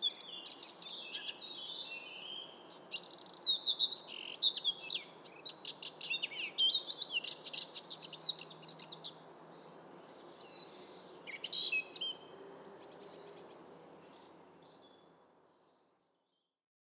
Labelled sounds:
Eurasian Blackcap (Sylvia atricapilla)
- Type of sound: song